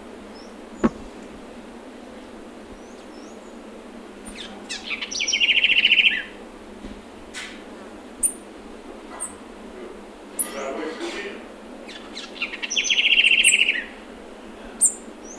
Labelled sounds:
House Wren (Troglodytes aedon)